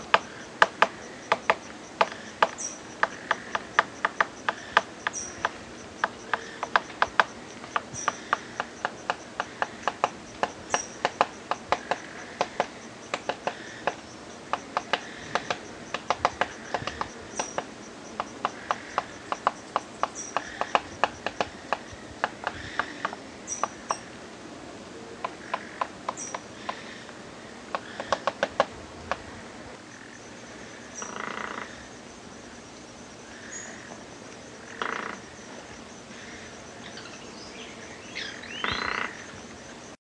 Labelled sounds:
Little Woodpecker (Veniliornis passerinus)
- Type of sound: drumming